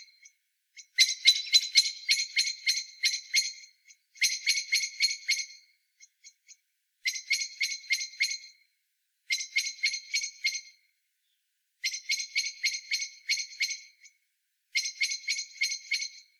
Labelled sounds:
Common Blackbird (Turdus merula)
- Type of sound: call